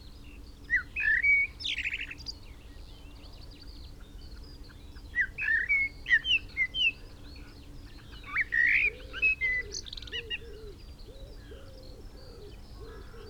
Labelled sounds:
Common Blackbird (Turdus merula)
- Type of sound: song